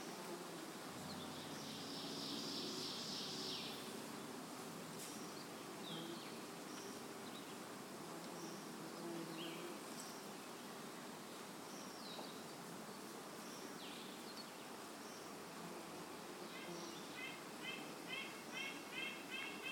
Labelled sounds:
Ovenbird (Seiurus aurocapilla)